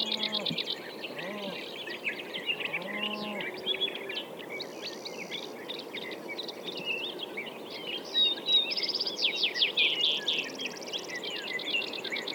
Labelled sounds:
Vesper Sparrow (Pooecetes gramineus)
- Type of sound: song